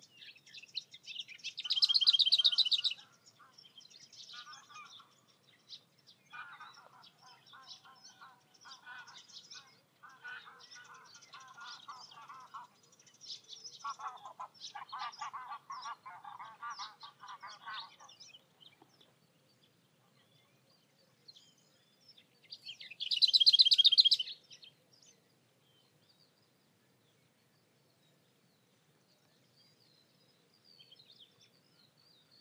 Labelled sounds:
Lesser Whitethroat (Curruca curruca)
- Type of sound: song
- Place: Oder-Spree (near Tauche), Brandenburg, Germany
- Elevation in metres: 60
- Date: 2022-04-30 05:44